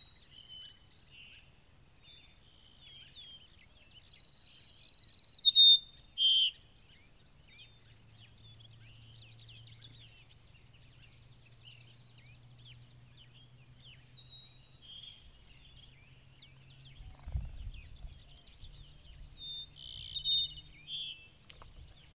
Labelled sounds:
Cassin's Sparrow (Peucaea cassinii)
- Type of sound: song